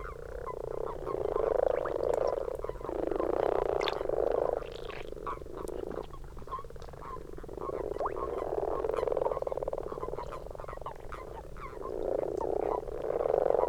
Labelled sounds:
Common Frog (Rana temporaria)
- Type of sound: advertisement call